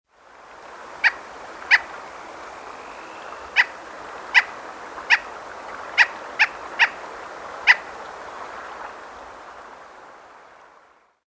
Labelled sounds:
Andean Flicker (Colaptes rupicola)
- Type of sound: call
- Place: Llanganuco lakes, Huascaran National Park, Ancash, Peru
- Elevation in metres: 3500